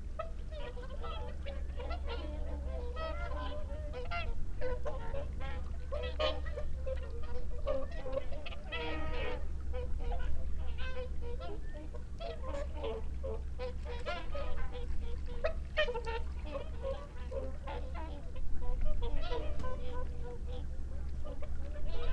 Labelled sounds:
Whooper Swan (Cygnus cygnus)